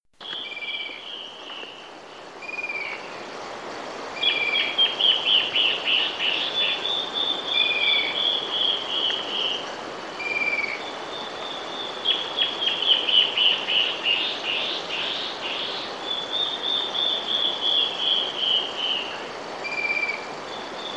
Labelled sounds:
White-bellied Pygmy Tyrant (Myiornis albiventris)
- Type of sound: song
- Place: Shaime cutoff road, Zamora-Chinchipe, Ecuador
- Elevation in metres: 940
- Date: 2011-08-13 7:50
- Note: Same bird as XC86217. First found in Ecuador in dec 2010 at this site